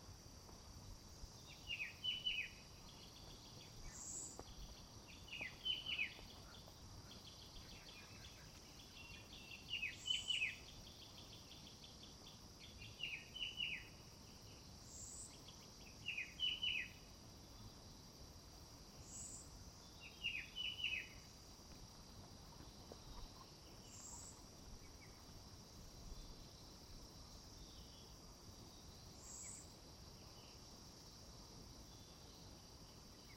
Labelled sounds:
Blyth's Shrike-babbler (Pteruthius aeralatus)